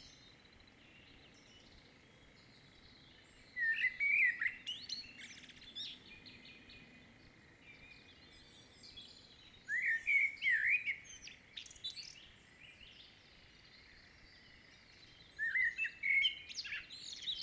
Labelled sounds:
Common Blackbird (Turdus merula)
- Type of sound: song